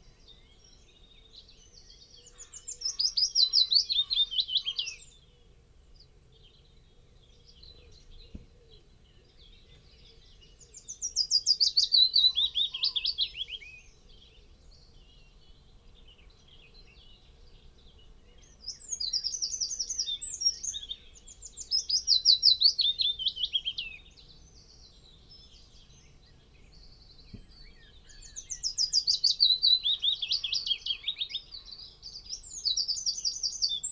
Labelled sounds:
Willow Warbler (Phylloscopus trochilus)
- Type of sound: song